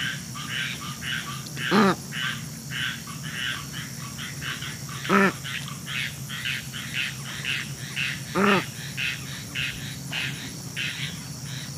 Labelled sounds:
American White Ibis (Eudocimus albus)